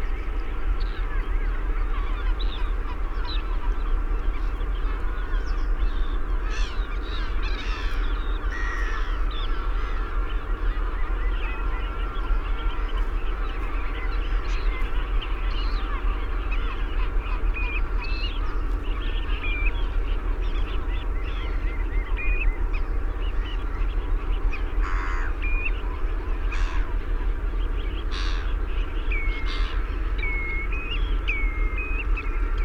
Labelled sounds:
Black-headed Gull (Chroicocephalus ridibundus)
- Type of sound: call